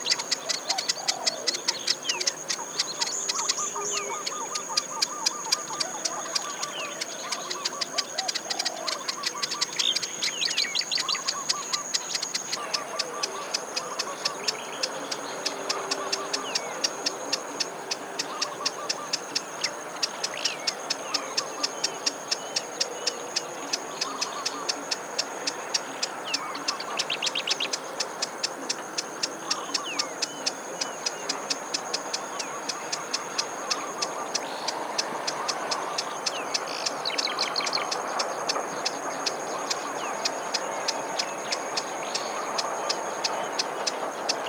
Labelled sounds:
Lanceolated Warbler (Locustella lanceolata)
- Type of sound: call